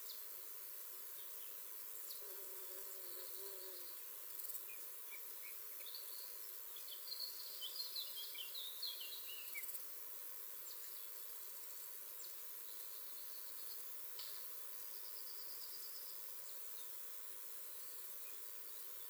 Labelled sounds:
Eurasian Blackcap (Sylvia atricapilla)
- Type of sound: song